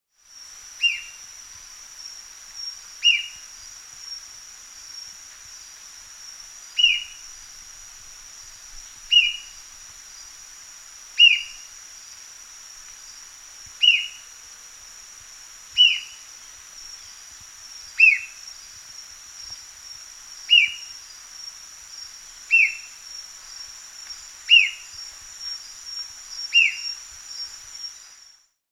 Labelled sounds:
White-crowned Manakin (Pseudopipra pipra)
- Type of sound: call
- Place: Allpahuayo - Mishana Reserve, Loreto, Peru
- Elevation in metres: 120
- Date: 2010-07-19 09:30